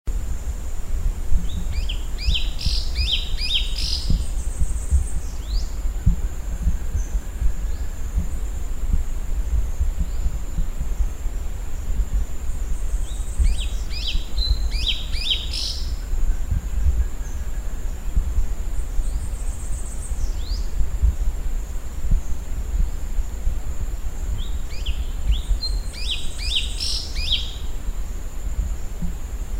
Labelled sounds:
Yellow-green Grosbeak (Caryothraustes canadensis)
- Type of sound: song
- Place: Santa Cruz Cabrália, Bahia, Brazil
- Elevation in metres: 130
- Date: 2011-10-29 06:30
- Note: FNJV 29732 - Acervo Casa da Floresta